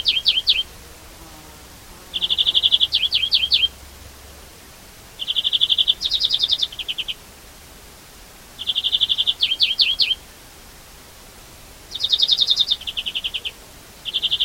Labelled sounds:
European Greenfinch (Chloris chloris)
- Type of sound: song